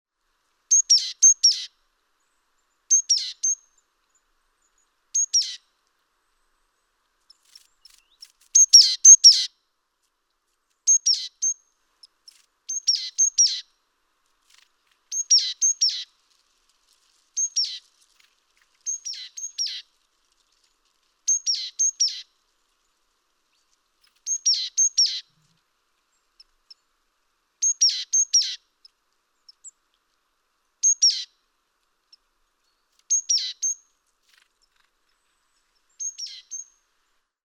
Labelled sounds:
Great Tit (Parus major)
- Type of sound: alarm call
- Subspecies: major
- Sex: male
- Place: Gmina Sztabin (near Wilkownia), augustowski, podlaskie, Poland
- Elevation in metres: 130
- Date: 2018-03-25 11:00